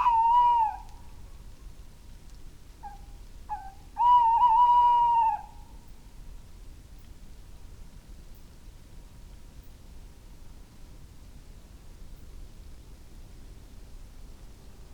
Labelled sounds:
Tawny Owl (Strix aluco)